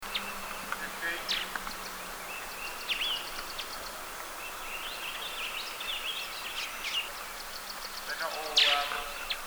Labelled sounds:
Sinaloa Martin (Progne sinaloae)
- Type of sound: flight call
- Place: Durango Highway KM 211, Sinaloa, Mexico
- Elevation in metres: 2000
- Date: 2015-04-14 07:14